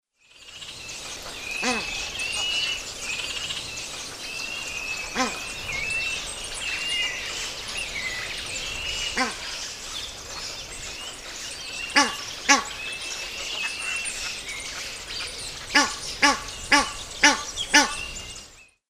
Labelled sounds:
Egyptian Goose (Alopochen aegyptiaca)
- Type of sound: call
- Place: Lake Baringo Club, Lake Baringo, Kenya
- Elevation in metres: 1000
- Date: 2012-03-05 10:00